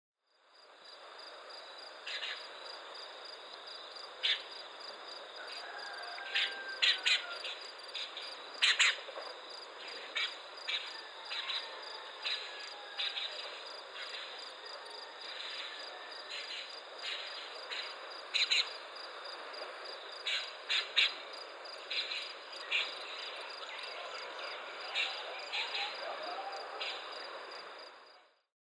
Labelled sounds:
Mocking Cliff Chat (Thamnolaea cinnamomeiventris)
- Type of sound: call
- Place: Simbo resort, Lake Langano, Ethiopia
- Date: 2015-12-08 6:00